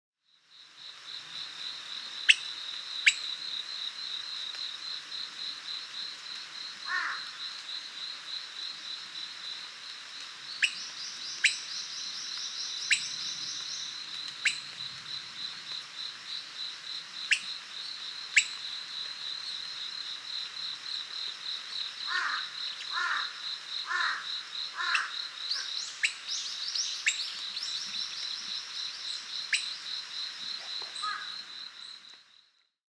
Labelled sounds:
Okinawa Woodpecker (Dendrocopos noguchii)
- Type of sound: call
- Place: Yambaru area, Okinawa, Japan
- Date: 2015-05-28 6:00